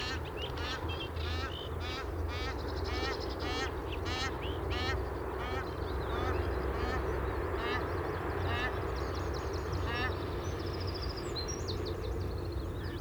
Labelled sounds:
Bar-headed Goose (Anser indicus)
- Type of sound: call, flight call
- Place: Houghton Regis, Central Bedfordshire, England, United Kingdom
- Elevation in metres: 120
- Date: 1995-05-04
- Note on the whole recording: Bar-headed goose call ... not filtered ... parabolic ... background noise ... the bird roamed the county often associating with a pair of canada geese ... just for the history ... this was once an SSI ... site of scientific interest ... which really meant nothing in the way of protection or funding ... it was one of the few places in the the south east where water stood on chalk ... sadly no more ... recorded from cassette to reel to reel to SDHC ... recorded early morning